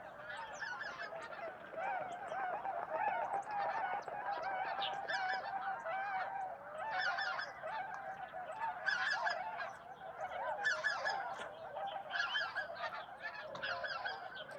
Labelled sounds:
Greater White-fronted Goose (Anser albifrons)
- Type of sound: call, flight call
- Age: adult
- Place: Wuxing Farm, Nanchang, Jiangxi, China
- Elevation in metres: 20
- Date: 2023-12-14 07:50